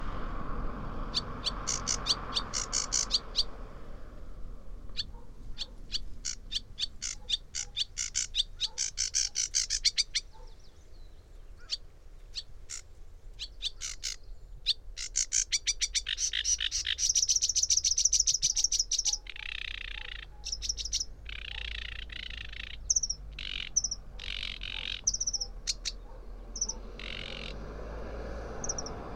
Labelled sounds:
Sedge Warbler (Acrocephalus schoenobaenus)
- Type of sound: imitation, song, mimicry/imitation
- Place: Derrynafinnia, County Cork, Ireland
- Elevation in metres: 10
- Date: 2021-05-02 10:00